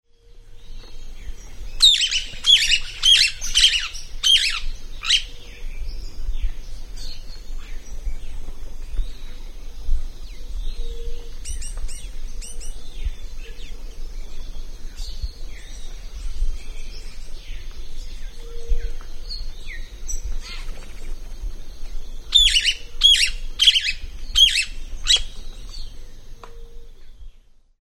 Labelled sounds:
Boat-billed Flycatcher (Megarynchus pitangua)
- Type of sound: call
- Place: Maturin-La Pica, Venezuela
- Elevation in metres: 50
- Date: 2007-03-25 07:00